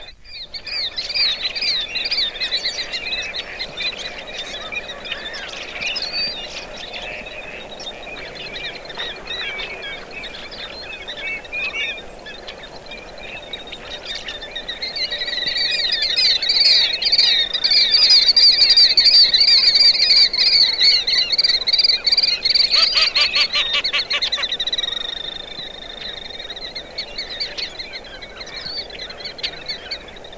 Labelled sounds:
Killdeer (Charadrius vociferus)
- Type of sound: call
- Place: Sequoyah NWR, OK, United States
- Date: 1998-03-20 07:00
- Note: ID certainty 100%. (Archiv. tape 75 side A track 28 seq. A)